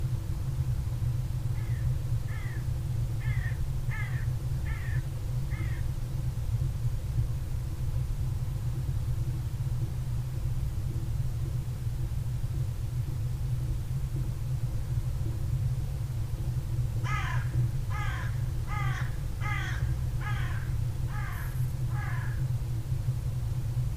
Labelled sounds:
Carrion Crow (Corvus corone)
- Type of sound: call
- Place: Roosendaal, Roosendaal, Noord-Brabant, Netherlands
- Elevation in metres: 10
- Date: 2020-11-15 07:40